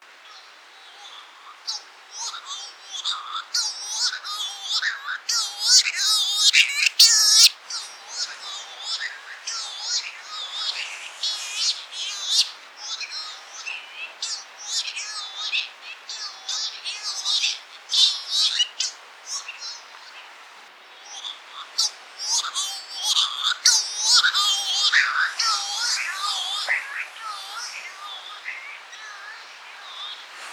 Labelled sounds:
Scopoli's Shearwater (Calonectris diomedea)
- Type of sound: alarm call, call, song
- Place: Hyères, Var, Provence-Alpes-Côte d'Azur, France
- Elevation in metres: 0
- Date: 2017-06-18 23:00